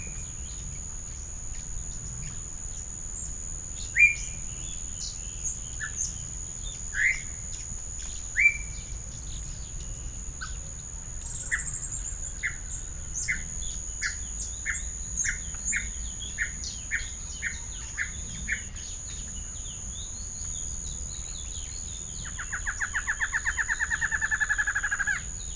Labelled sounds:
Barred Antshrike (Thamnophilus doliatus)
- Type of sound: song